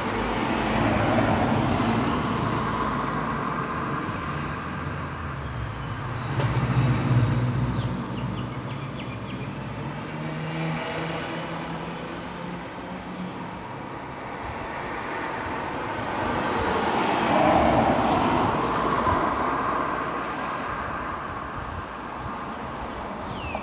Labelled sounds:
Common Myna (Acridotheres tristis)